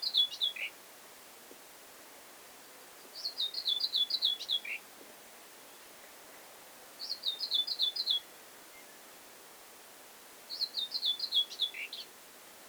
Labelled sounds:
Common Whitethroat (Curruca communis)
- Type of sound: song